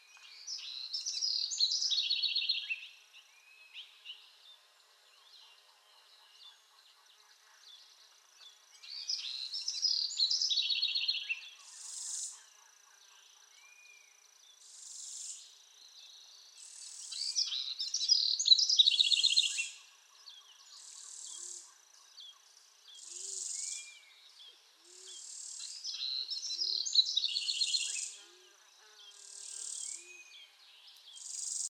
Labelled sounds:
House Wren (Troglodytes aedon)
- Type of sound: song